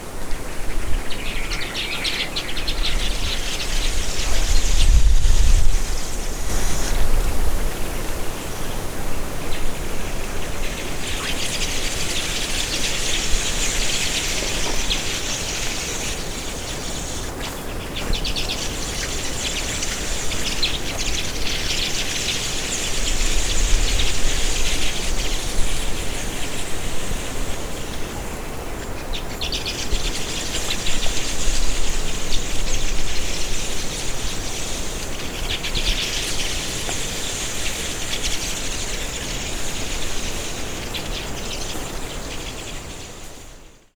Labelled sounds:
Clarke's Weaver (Ploceus golandi)
- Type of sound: call